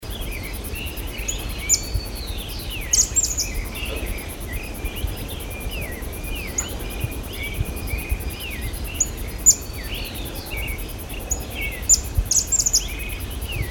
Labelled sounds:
Cattle Tyrant (Machetornis rixosa)
- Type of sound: dawn song
- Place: Santiago del Estero: Destacamento El Guayacán, PN Copo, Argentina
- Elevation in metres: 180
- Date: 2021-11-14 05:58